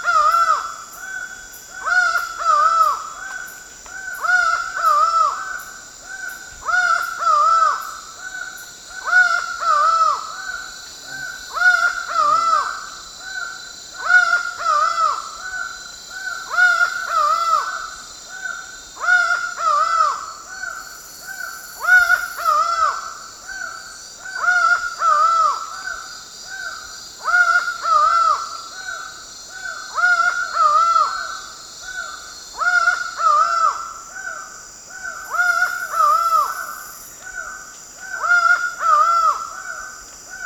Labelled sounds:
Laughing Falcon (Herpetotheres cachinnans)
- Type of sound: song?